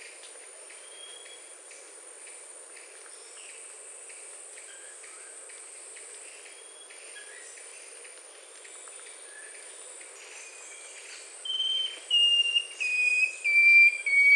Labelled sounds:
Long-tailed Woodcreeper (Deconychura longicauda)
- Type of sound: song